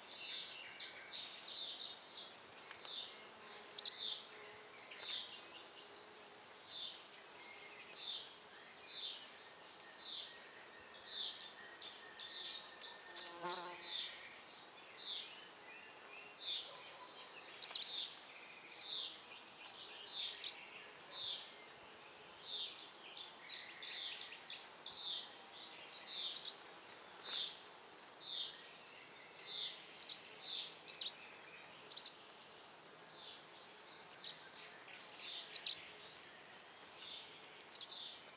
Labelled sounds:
Green Warbler (Phylloscopus nitidus)
- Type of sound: call